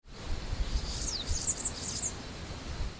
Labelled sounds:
Bananaquit (Coereba flaveola)
- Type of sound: song
- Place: Banhado do Maçarico region, Rio Grande, Rio Grande do Sul, Brazil
- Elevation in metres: 6
- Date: 2011-06-06 14:00
- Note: After playback; in tall bushes amidst grasslands and wetlands